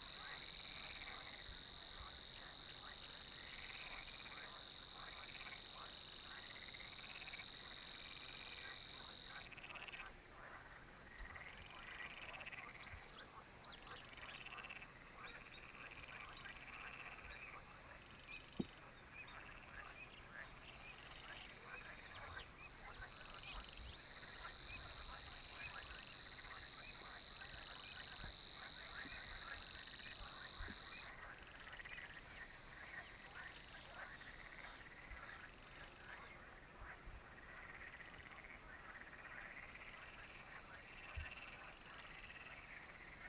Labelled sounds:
Baillon's Crake (Zapornia pusilla)
- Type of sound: song